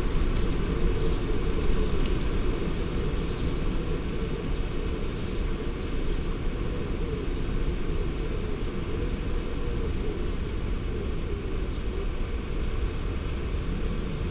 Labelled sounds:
Spotted Flycatcher (Muscicapa striata)